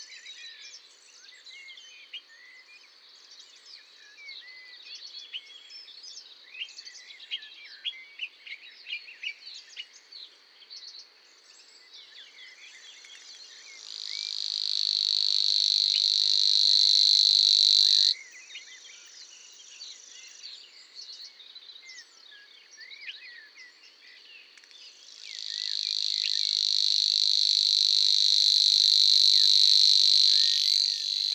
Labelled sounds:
Savi's Warbler (Locustella luscinioides)